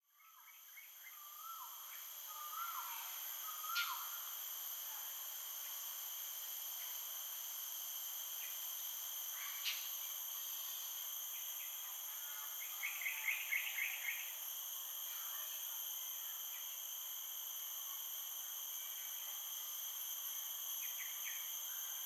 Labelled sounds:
Oriental Dollarbird (Eurystomus orientalis)
- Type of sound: call
- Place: BirdLife International (Asia) Office, Singapore
- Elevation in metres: 10
- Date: 2022-11-23 14:00